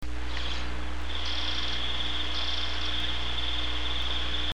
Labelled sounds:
Common Tody-Flycatcher (Todirostrum cinereum)
- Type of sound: call
- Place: Praia do Gamela, Sirinhaém, Pernambuco, Brazil
- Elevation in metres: 0
- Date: 2003-07-05 9:00